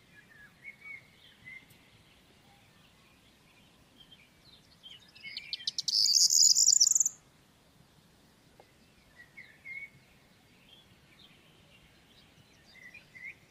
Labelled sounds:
Corn Bunting (Emberiza calandra)
- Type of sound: song